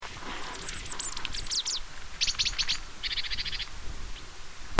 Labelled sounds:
Great Tit (Parus major)
- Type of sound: call
- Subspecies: major
- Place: Bukowe Berdo, Bieszczady, Poland
- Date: 2012-09-30 15:22
- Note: call of flock passing above Bieszczady Mountains, sound like scared birds synchronizing voices before take off from bushes